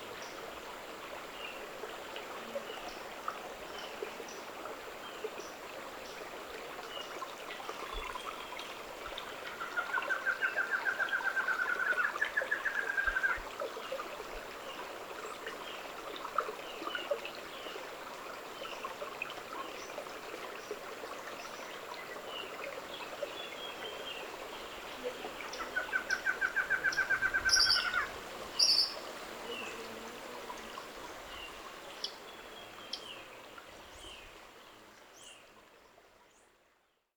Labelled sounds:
Common Tody-Flycatcher (Todirostrum cinereum)
- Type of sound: song